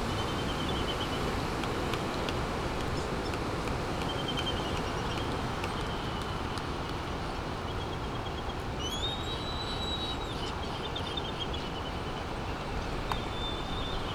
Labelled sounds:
Laysan Albatross (Phoebastria immutabilis)
- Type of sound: display